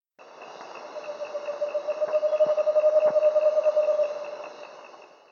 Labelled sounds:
Tawny-bellied Screech Owl (Megascops watsonii)
- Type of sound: song
- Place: BDFFP, Amazonas state, Brazil
- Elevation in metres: 110